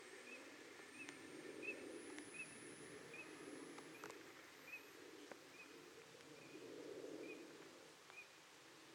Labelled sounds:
Eurasian Teal (Anas crecca)
- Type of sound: nocturnal flight call
- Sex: male
- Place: Raizeux, Yvelines, Île-de-France, France
- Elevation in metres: 130
- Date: 2022-01-21 00:00